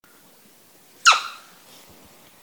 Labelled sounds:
Northern Saw-whet Owl (Aegolius acadicus)
- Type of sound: call
- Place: Sunrise, Mount Rainier, Pierce County, Washington, United States
- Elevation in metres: 1900
- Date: 2015-09-30 03:00
- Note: Only 70%< sure on this one, it was recorded in the same location where there were also Boreal Owls. My friend who's heard both Boreals as well as Northern Saw-Whets many times felt this was definitely a Northern Saw-Whet